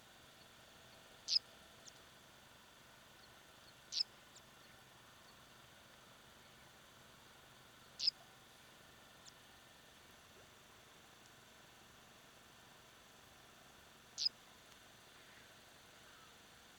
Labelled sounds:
Graceful Prinia (Prinia gracilis)
- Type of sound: call, subsong
- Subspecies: hufufae
- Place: Madinatal Umran, Al-Ahsa, Eastern Province, Saudi Arabia
- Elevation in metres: 110
- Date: 2021-10-15 07:30